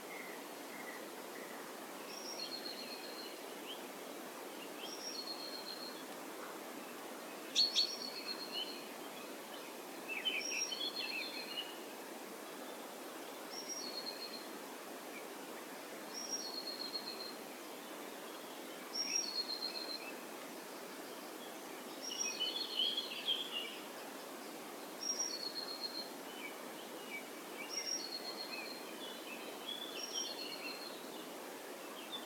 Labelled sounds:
Eurasian Blue Tit (Cyanistes caeruleus)